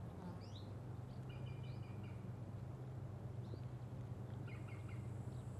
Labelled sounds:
European Green Woodpecker (Picus viridis)
- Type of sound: call
- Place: Stil's'ko, Mykolaivs'kyi district, Lviv Oblast, Ukraine
- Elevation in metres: 320
- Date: 2023-08-17 19:00